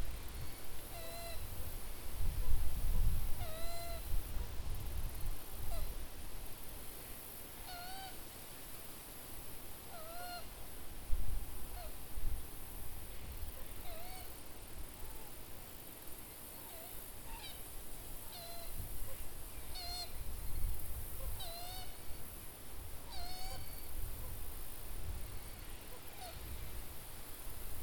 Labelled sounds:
Common Gallinule (Gallinula galeata)